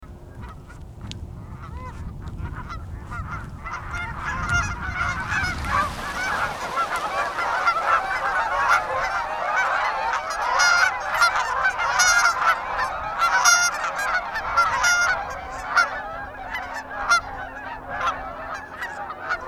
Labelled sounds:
Canada Goose (Branta canadensis)
- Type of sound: call
- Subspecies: parvipes
- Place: Boulder, Colorado, United States
- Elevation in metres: 1600
- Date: 2014-01-24 09:30
- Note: A large flock of Canada Geese taking off. I believe most of the birds in this flock were parvipes ("Lesser") Canada Geese, but there were also larger (subspecies moffitti?) Canada Geese and a few Cackling Geese (several of the subspecies hutchinsii and possibly one of the subspecies minima) in the general vicinity. In the old days this would have been an "obvious" or "easy" flock of "Canada Geese." Now we're dealing with perhaps two species and probably two or three subspecies in the recording. Again, I believe most of the birds audible here are parvipes ("Lesser") Canada Geese